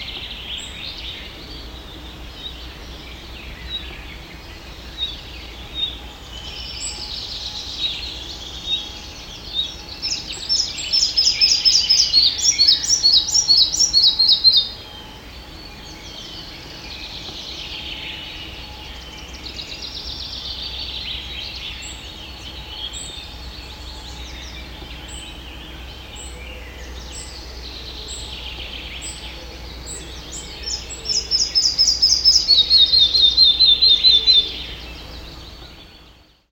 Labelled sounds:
Red-breasted Flycatcher (Ficedula parva)
- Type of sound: song